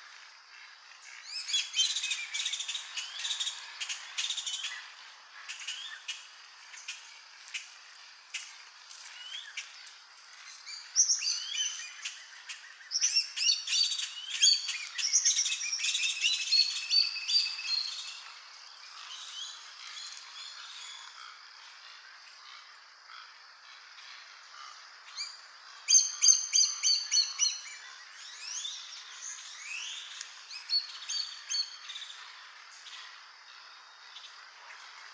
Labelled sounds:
Common Black Hawk (Buteogallus anthracinus)
- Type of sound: song